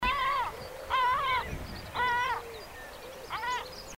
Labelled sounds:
European Herring Gull (Larus argentatus)
- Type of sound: call
- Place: Blackness, Falkirk, Scotland, United Kingdom
- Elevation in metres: 0
- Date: 2013-05-12 06:30